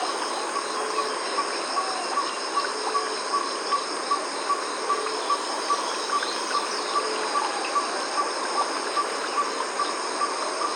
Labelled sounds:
White-breasted Waterhen (Amaurornis phoenicurus)
- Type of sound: song
- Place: Orchid Island, Taiwan
- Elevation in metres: 40
- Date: 2020-04-17 06:30